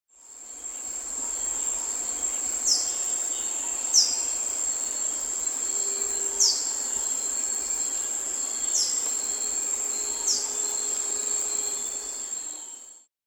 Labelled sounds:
Scarlet-and-white Tanager (Chrysothlypis salmoni)
- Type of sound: call
- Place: Esmeraldas: Playa de Oro, village and vicinity, Río Santiago, Ecuador
- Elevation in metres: 130
- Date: 1997-08-12